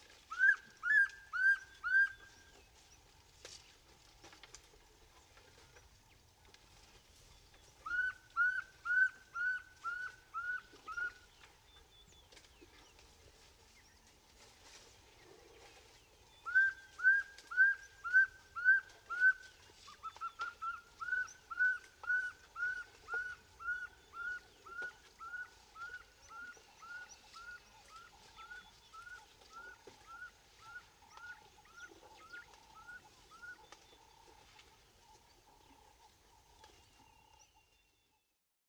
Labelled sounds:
Common Scimitarbill (Rhinopomastus cyanomelas)
- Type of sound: call